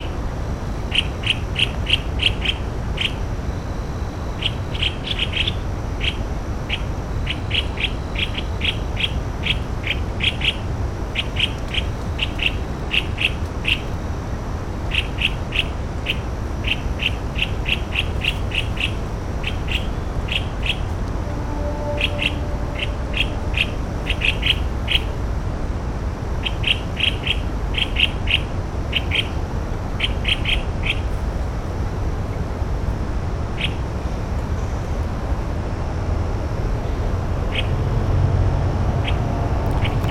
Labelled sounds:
Taiwan Scimitar Babbler (Pomatorhinus musicus)
- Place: Gongguan Bridge, New Taipei City, Taiwan
- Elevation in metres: 20
- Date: 2023-01-08 09:21